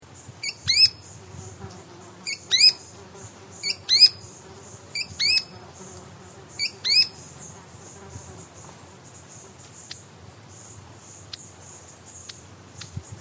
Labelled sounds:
Azara's Spinetail (Synallaxis azarae)
- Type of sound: song
- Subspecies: samaipatae
- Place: Southwestern slope of Cerro Campamentito, Chuquisaca, Bolivia
- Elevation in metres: 2700
- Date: 1992-03-24